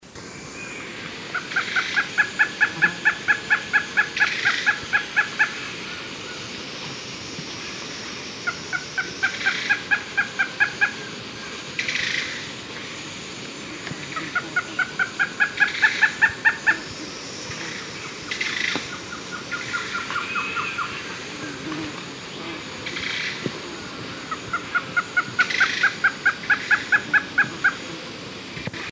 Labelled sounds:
Blue-crowned Trogon (Trogon curucui)
- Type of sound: song
- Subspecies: peruvianus
- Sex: male
- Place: Sucumbíos: 'La Selva Jungle Lodge', n bank Río Napo, Ecuador
- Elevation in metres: 230
- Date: 1992-09-09 8:30